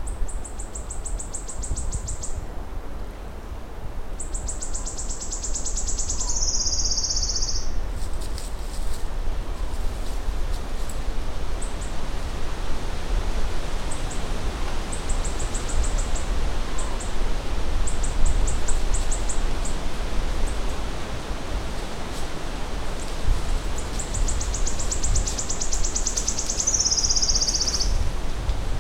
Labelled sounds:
Wood Warbler (Phylloscopus sibilatrix)
- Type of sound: song